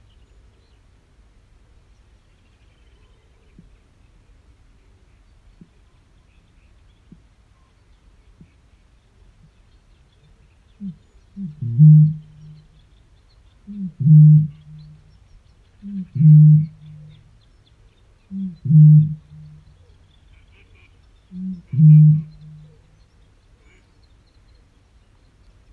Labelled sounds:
Eurasian Bittern (Botaurus stellaris)
- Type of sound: song
- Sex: male
- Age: adult
- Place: undisclosed, United Kingdom
- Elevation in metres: 0
- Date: 2020-05-03 18:10